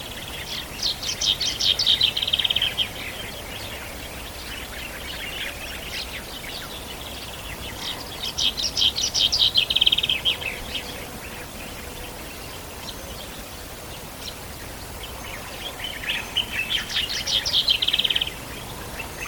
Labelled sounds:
Common Chaffinch (Fringilla coelebs)
- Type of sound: song
- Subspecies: africana
- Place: Skoura, Morocco
- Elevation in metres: 1000
- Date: 2011-03-18